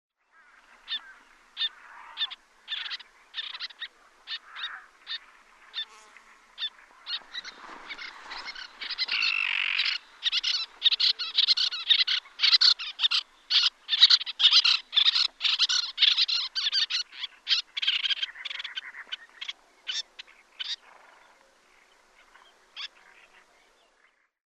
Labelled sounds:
Little Tern (Sternula albifrons)
- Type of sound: call
- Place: Korghalzyn, Kazakhstan
- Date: 2023-05-28 14:00